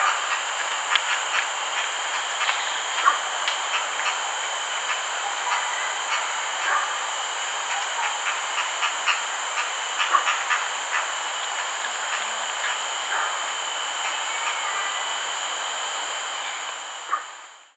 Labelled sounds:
Oriental Darter (Anhinga melanogaster)
- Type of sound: call
- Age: adult
- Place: Bukit Timah Nature Reserve, Singapore
- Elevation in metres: 70
- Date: 2021-01-31 17:30